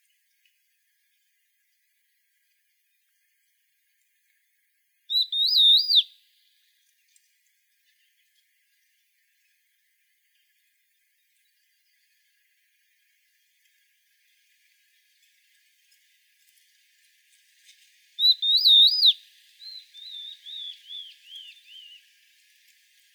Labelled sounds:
Stripe-backed Antbird (Myrmorchilus strigilatus)
- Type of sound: song